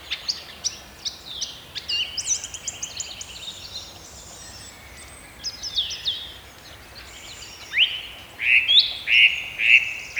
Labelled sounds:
Song Thrush (Turdus philomelos)
- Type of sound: song